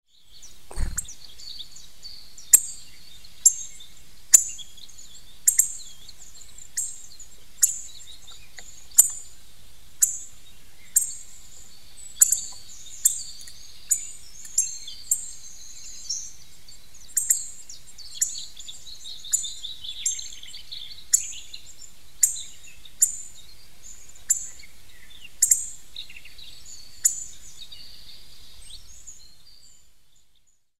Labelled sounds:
Hawfinch (Coccothraustes coccothraustes)
- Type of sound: call
- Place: Madonas novads, Vidzeme, Latvia
- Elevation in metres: 100
- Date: 2016-04-21 09:02
- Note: First part of orginal recording deleted because the webcam could not cope with the ticks when the bird was very close. Recorded from webcam Lesser spotted eagle (Mazais erglis) 2 Madonas novads, Vidzeme, Latvia